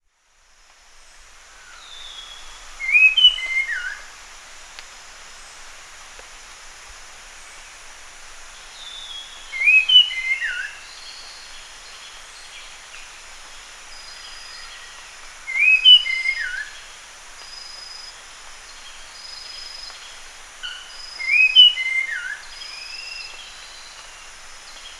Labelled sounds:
White-necked Babbler (Stachyris leucotis)
- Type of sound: song
- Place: Danum Valley, Sabah, Borneo, Malaysia
- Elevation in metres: 300